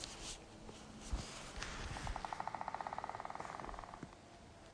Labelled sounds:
White-backed Woodpecker (Dendrocopos leucotos)
- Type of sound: drumming
- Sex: male
- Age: adult
- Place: Gorki-10, Odintsovskiy rayon, Moskovskaya oblast', Russian Federation
- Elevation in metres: 170
- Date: 2022-01-23 14:30
- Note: Volume of the sound was slightly edited